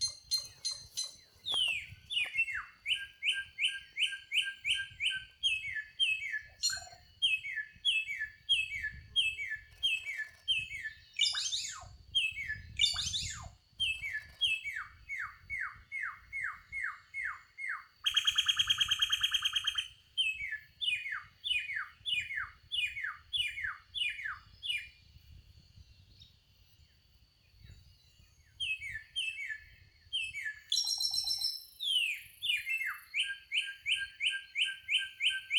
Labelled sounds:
Bare-throated Whistler (Pachycephala nudigula)
- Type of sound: song